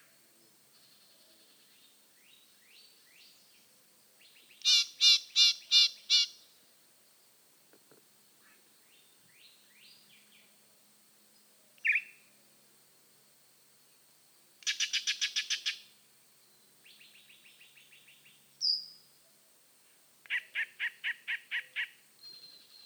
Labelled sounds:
Yellow-breasted Chat (Icteria virens)
- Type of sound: song